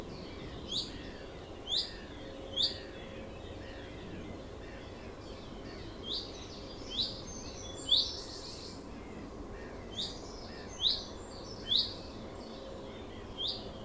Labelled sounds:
Common Chaffinch (Fringilla coelebs)
- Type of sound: call
- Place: Bernissart, Hainaut, Wallonie, Belgium
- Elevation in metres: 10
- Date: 2021-06-28 10:00
- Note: Calling in a tree. Telinga Pro 5 + Mixpre 3, HP Filter 400 Hz, -6 dB